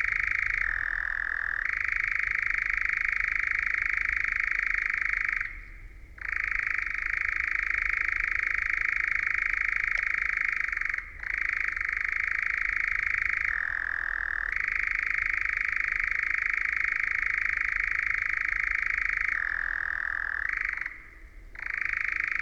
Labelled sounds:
European Nightjar (Caprimulgus europaeus)
- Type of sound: song